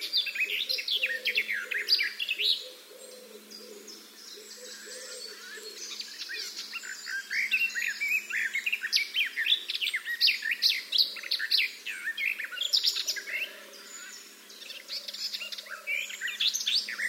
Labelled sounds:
Garden Warbler (Sylvia borin)
- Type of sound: song